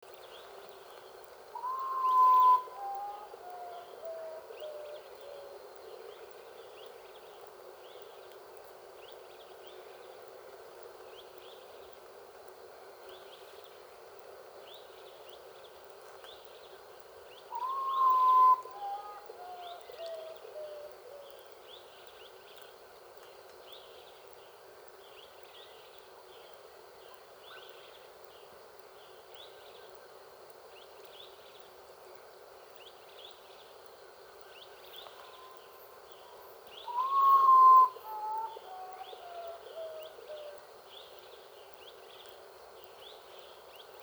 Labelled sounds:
Common Potoo (Nyctibius griseus)
- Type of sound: song
- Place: Bertioga, São Paulo, Brazil
- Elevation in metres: 10
- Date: 2021-11-06 04:30